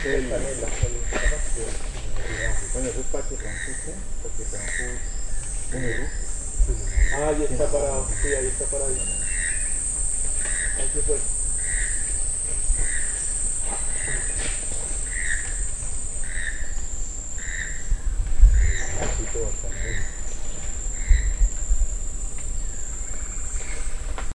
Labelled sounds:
Choco Toucan (Ramphastos brevis)
- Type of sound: song